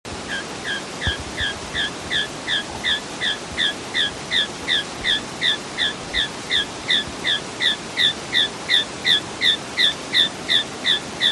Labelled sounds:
Ancash Tapaculo (Scytalopus affinis)
- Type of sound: song
- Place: Huascaran National Park, nr Yungay, Peru
- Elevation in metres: 3850
- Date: 2006-03-07